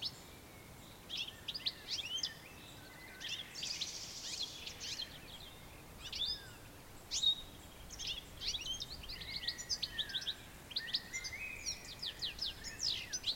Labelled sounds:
European Goldfinch (Carduelis carduelis)
- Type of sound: song